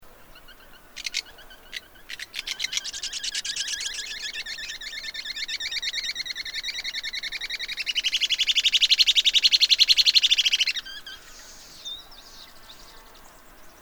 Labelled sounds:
Canyon Canastero (Asthenes pudibunda)
- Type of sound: call
- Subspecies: grisior
- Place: Putre, XV Region, Chile
- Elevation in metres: 3500
- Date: 2011-11-20 17:00
- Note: natural vocalization; calls from a pair as one flew in to a bush immediately above a nest where the other bird was incubating